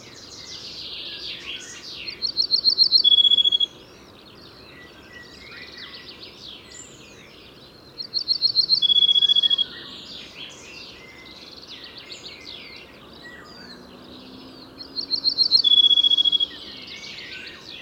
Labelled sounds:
Ortolan Bunting (Emberiza hortulana)
- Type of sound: song